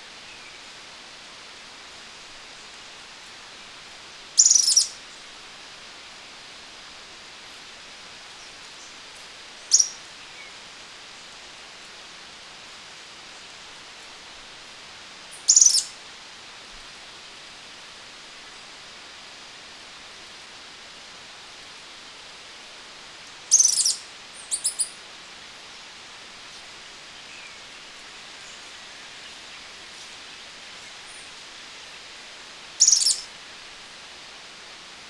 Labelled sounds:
Ecuadorian Tyrannulet (Phylloscartes gualaquizae)